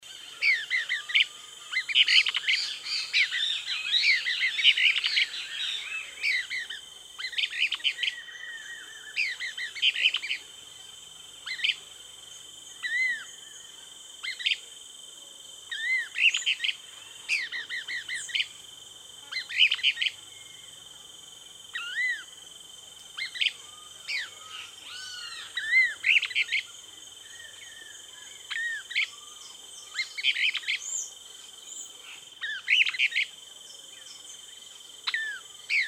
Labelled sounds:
Large Elaenia (Elaenia spectabilis)
- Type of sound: call, song
- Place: Aquidauana, MS. Road to Barra Mansa, Brazil
- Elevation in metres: 160
- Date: 2001-01-11 07:56
- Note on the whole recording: Road to Barra Mansa - scattered clumps of bushes with short grass between - two birds